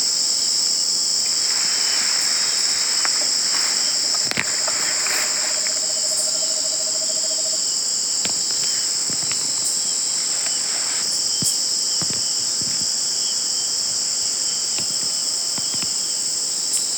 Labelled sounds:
Middle American Screech Owl (Megascops guatemalae)
- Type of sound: song